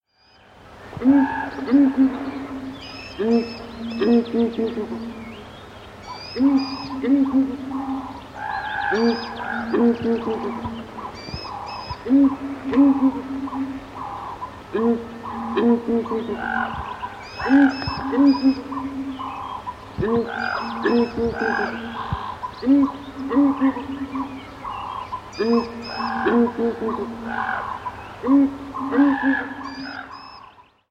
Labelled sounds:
Southern Ground Hornbill (Bucorvus leadbeateri)
- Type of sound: duet
- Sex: female, male
- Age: adult
- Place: Southwell, near Kenton on Sea, Eastern Cape, South Africa
- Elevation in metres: 200
- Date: 2003-09-06 10:00
- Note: Pair calling from a cliff face in a gorge. They had been circling above the valley before landing and calling